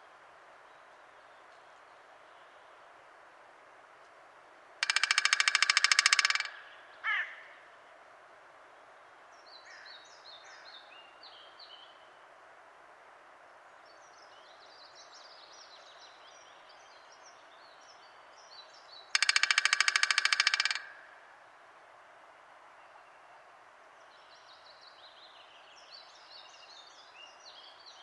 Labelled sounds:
Eurasian Three-toed Woodpecker (Picoides tridactylus)
- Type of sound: drumming